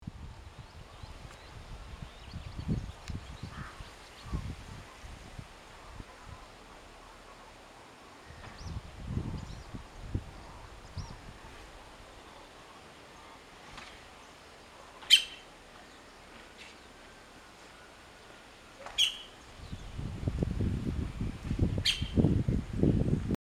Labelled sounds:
Syrian Woodpecker (Dendrocopos syriacus)
- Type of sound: call
- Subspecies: syriacus
- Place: Toky, Pidvolochys'kyi district, Ternopil's'ka oblast, Ukraine
- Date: 2017-06-27 11:39